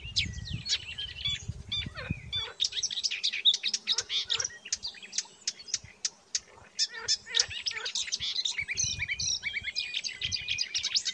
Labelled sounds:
Marsh Warbler (Acrocephalus palustris)